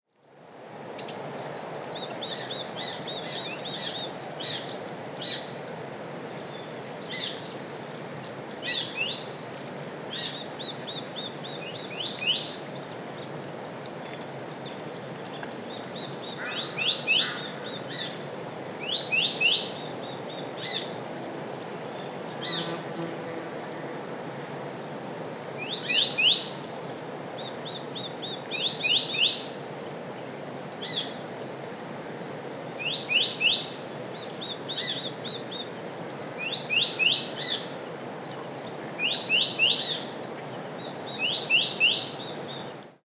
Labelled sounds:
Green Shrike-babbler (Pteruthius xanthochlorus)
- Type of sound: call, song
- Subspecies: xanthochlorus
- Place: Polangpati, Rasuwa, Bagmati Province, Nepal
- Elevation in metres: 3100
- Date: 2023-03-06 09:00